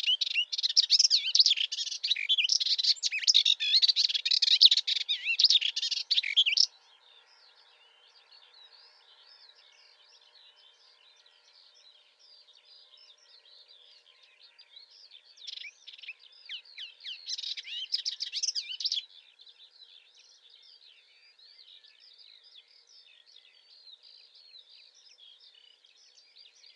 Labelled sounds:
Melodious Warbler (Hippolais polyglotta)
- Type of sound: song